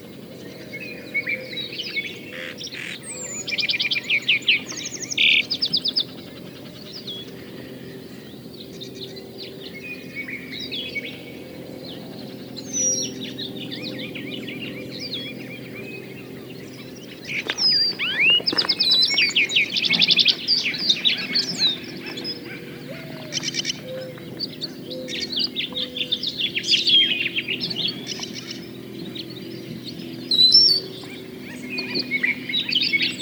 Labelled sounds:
Lark Sparrow (Chondestes grammacus)
- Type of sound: song